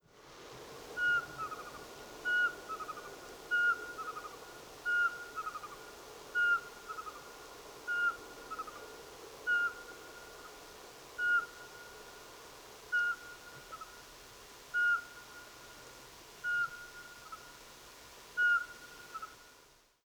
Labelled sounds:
Eurasian Pygmy Owl (Glaucidium passerinum)
- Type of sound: song
- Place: Molstaberg, Vårdinge, Södermanland, Sweden
- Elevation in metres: 60
- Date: 2021-03-19 18:41
- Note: Recorded: General observations: Coniferous forest next to a lake and a bog (Stora Alsjön Nature Reserve). Owl calling at a distance (approximately 150 metres away). Clear skies. Temperature: -4°C/28.4°F. No wind. Sound classification and rendering: NatureGuides, 2020, Birds of Western Palearctic, AppStore; Svensson, Mullarney and Zetterström, 2009, Collins Bird Guide, Second Edition, HarperCollinsPublishers. Recording equipment: Dodotronic Hi-sound Stereo AOL Parabolic Microphone, Sony PCM-A10 recorder